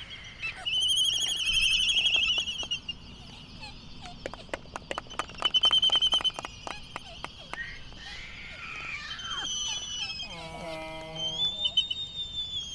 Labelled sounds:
Laysan Albatross (Phoebastria immutabilis)
- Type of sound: call